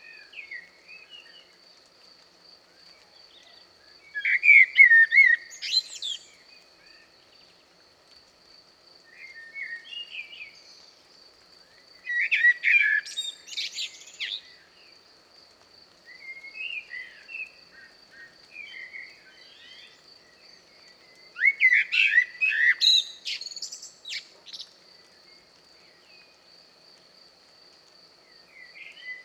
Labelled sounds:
Common Blackbird (Turdus merula)
- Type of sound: song